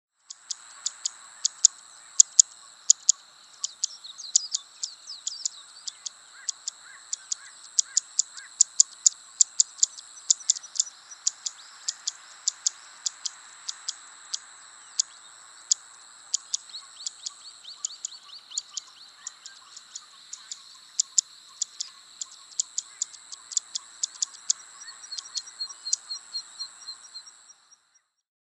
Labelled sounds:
Zitting Cisticola (Cisticola juncidis)
- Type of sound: song
- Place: Banna Park, Ishigaki-jima, Japan
- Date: 2015-05-27 7:30